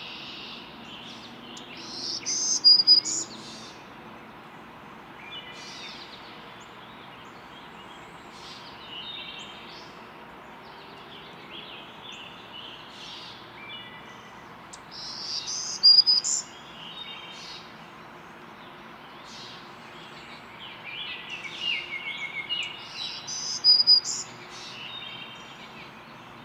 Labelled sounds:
Black-throated Green Warbler (Setophaga virens)
- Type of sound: song